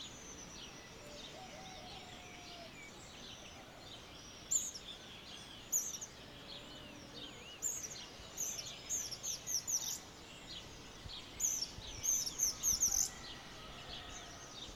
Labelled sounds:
Variegated Flycatcher (Empidonomus varius)
- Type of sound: song